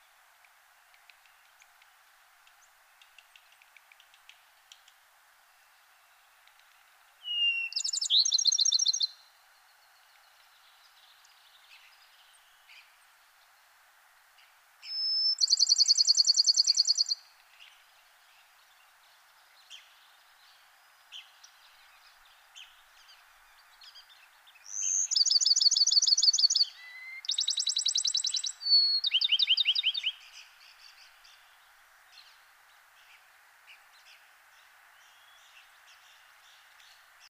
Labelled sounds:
Bachman's Sparrow (Peucaea aestivalis)
- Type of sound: song